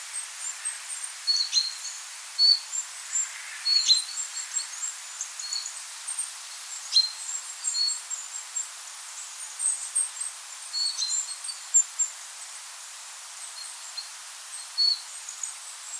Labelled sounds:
Common Chiffchaff (Phylloscopus collybita)
- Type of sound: call
- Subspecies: tristis
- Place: Geel, Antwerpen, Vlaanderen, Belgium
- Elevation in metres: 20
- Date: 2020-11-25 11:00